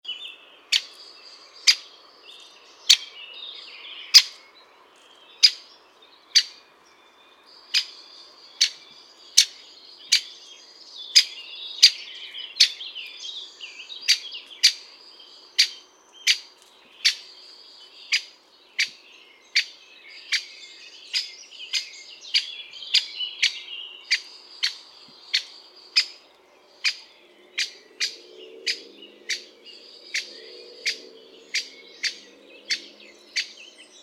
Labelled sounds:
Great Spotted Woodpecker (Dendrocopos major)
- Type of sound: call
- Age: adult
- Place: Geel, Antwerpen, Vlaanderen, Belgium
- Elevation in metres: 20
- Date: 2020-05-03 21:05